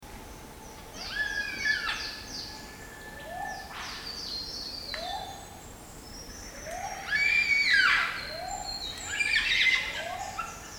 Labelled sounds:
Yellow-tailed Black Cockatoo (Zanda funerea)
- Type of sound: call
- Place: Whian Whian, Lismore City Council, New South Wales, Australia
- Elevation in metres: 300
- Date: 2020-03-22 07:00
- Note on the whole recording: variation in call, possibly involuntary